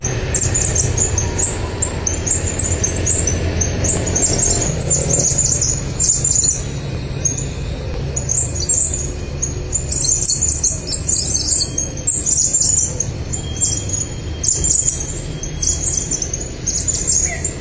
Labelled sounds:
Cattle Tyrant (Machetornis rixosa)
- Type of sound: song
- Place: Salto, Salto, Uruguay
- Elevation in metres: 40
- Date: 2011-03-10 09:00